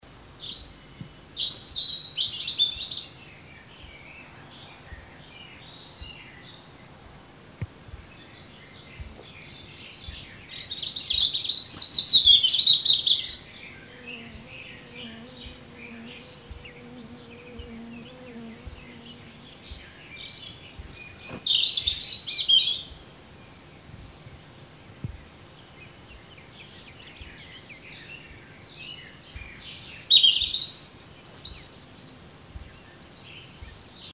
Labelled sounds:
European Robin (Erithacus rubecula)
- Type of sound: song
- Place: Oulu, Finland
- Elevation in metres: 2
- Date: 1982-07-03
- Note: Ref. tape A 56-67